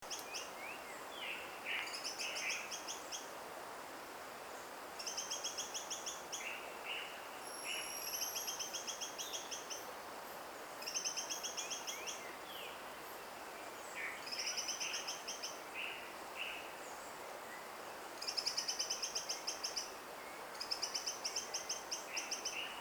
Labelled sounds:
Drab-breasted Bamboo Tyrant (Hemitriccus diops)
- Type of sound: call, song
- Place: Pedra Bonita, Minas Gerais, Brazil
- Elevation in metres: 1100
- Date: 2013-12-01 12:30